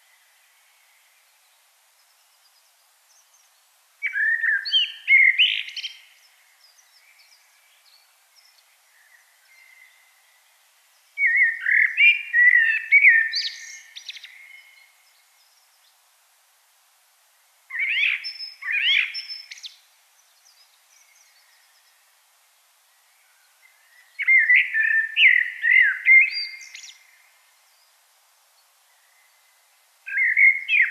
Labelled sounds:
Common Blackbird (Turdus merula)
- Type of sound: song